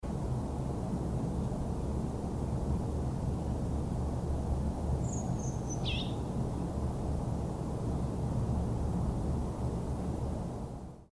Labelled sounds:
Common Blackbird (Turdus merula)
- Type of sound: nocturnal flight call
- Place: Pihlajamäki, Helsinki, Uusimaa, Finland
- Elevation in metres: 40
- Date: 2020-10-21 01:22